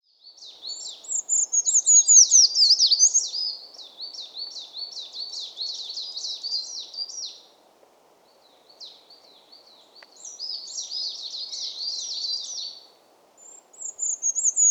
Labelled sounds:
Eurasian Treecreeper (Certhia familiaris)
- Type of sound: song
- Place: Belvis, Aude, Occitanie, France
- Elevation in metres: 1000
- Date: 2023-04-09 13:00
- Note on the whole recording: Same bird as XC793226, XC793238 and XC793243. High-pass filtered. sd702 + pro mini parabolic + pip mic + vxlr pro